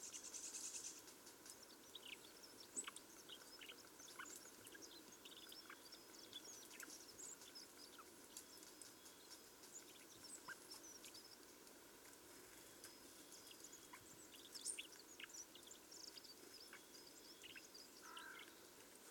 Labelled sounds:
Dunnock (Prunella modularis)